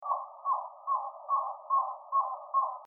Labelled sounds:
Elegant Trogon (Trogon elegans)
- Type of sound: song
- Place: San Pedro Garza García, San Pedro Garza García, Nuevo León, Mexico
- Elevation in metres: 1200
- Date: 2021-06-16 06:34